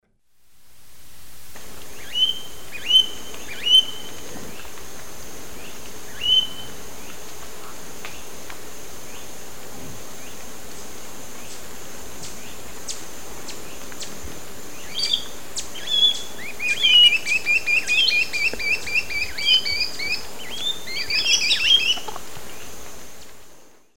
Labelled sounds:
Tiny Hawk (Accipiter superciliosus)
- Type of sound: interaction calls
- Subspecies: superciliosus
- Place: Amazonas: São Gabriel da Cachoeira, right (s) bank Rio Negro, Brazil
- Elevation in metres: 70